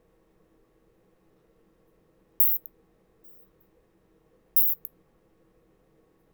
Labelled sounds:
Blunt Plump Bush-cricket (Isophya obtusa)
- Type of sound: calling song
- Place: C Stara Planina Mts, N slope of Ravnets ridge, Bulgaria
- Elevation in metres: 1600
- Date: 2009-07-18 19:10